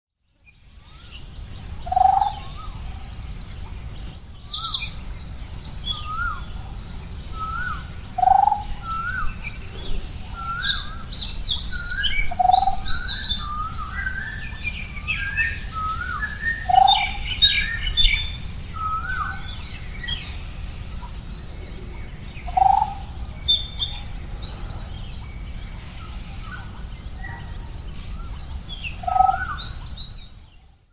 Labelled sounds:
Lineated Barbet (Psilopogon lineatus)
- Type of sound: call
- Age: adult
- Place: Durgapur, Bardhaman, West Bengal, India
- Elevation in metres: 110
- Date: 2021-05-02 06:42